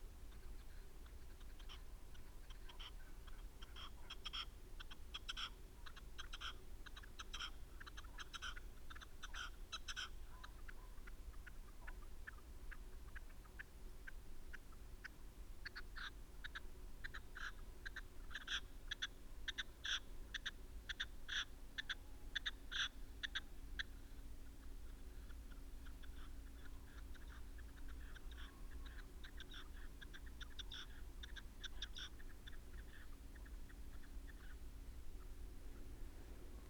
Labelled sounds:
Red-legged Partridge (Alectoris rufa)
- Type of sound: call